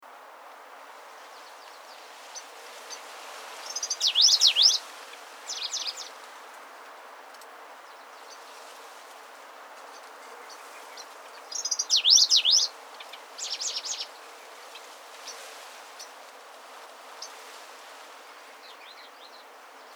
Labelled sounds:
Styan's Grasshopper Warbler (Helopsaltes pleskei)
- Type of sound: song
- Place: Miyake-jima, Cape Izu, Japan
- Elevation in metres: 20
- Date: 2013-06-18 08:38
- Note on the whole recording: Same bird as on XC155841, XC155842